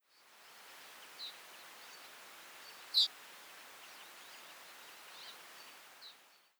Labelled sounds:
Common Reed Bunting (Emberiza schoeniclus)
- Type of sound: call
- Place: Sääre, Saaremaa Parish, Saare County, Estonia
- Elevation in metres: 0
- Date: 2021-10-13 09:30
- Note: Migrating bird. HPF NR